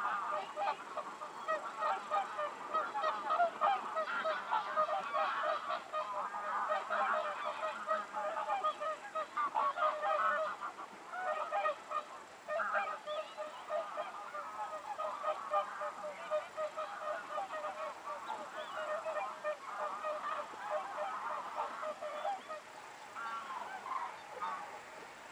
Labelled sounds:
Whooper Swan (Cygnus cygnus)
- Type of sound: call